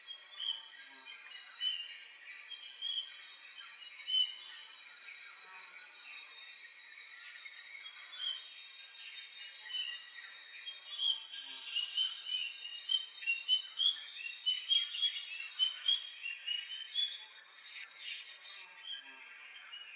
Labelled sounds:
White-starred Robin (Pogonocichla stellata)
- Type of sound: song